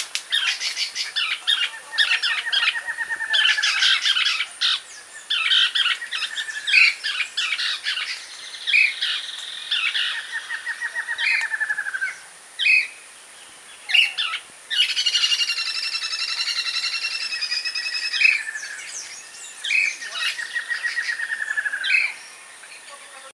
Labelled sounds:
Short-crested Flycatcher (Myiarchus ferox)
- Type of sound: call